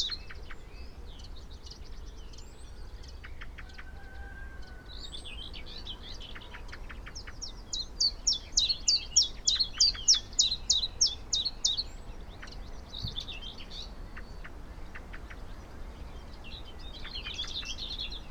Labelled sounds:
Common Chiffchaff (Phylloscopus collybita)